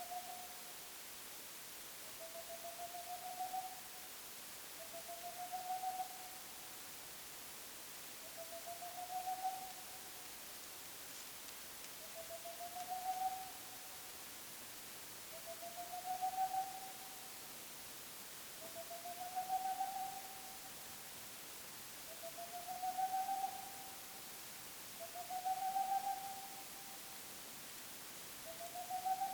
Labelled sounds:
Boreal Owl (Aegolius funereus)